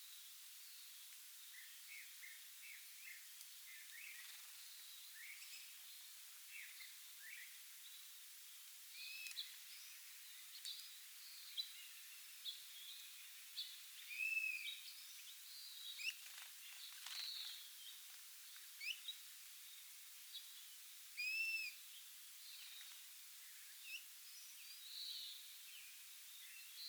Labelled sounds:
Dusky-capped Flycatcher (Myiarchus tuberculifer)